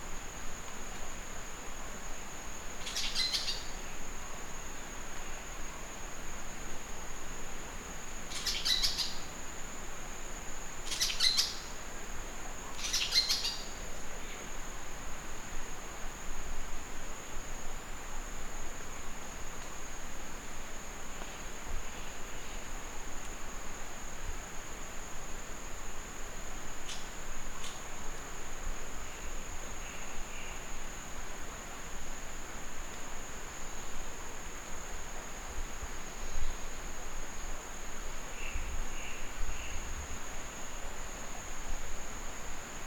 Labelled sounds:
Rarotonga Monarch (Pomarea dimidiata)